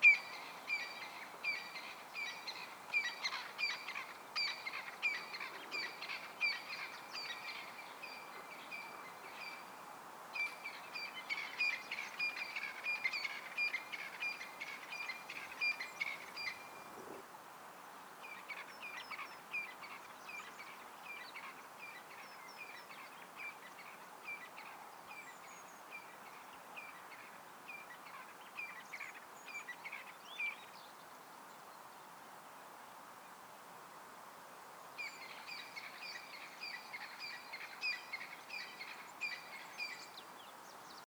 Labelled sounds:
Crested Francolin (Ortygornis sephaena)
- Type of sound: song